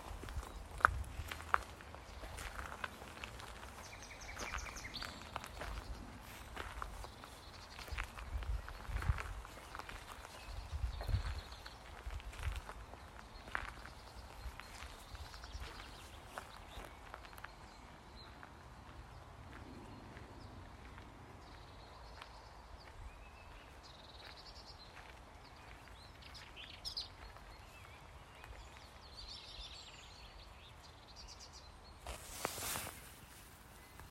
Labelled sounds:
Common Nightingale (Luscinia megarhynchos)